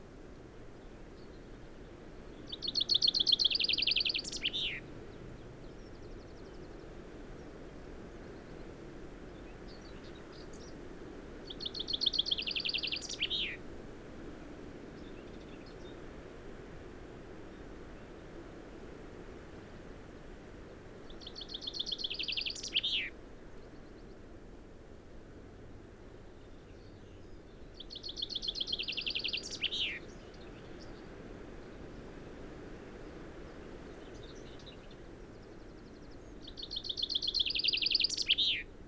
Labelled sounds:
Common Chaffinch (Fringilla coelebs)
- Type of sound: song
- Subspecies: coelebs
- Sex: male
- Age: adult
- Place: Ryedale District (near West Lutton), North Yorkshire, England, United Kingdom
- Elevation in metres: 90
- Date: 2022-05-27 05:52